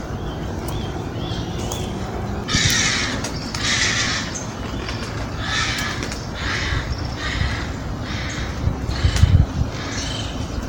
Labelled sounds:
Little Blue Heron (Egretta caerulea)
- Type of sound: call
- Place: Costa del Este, near Panama City, Panama
- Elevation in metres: 0
- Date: 2020-04-21 08:06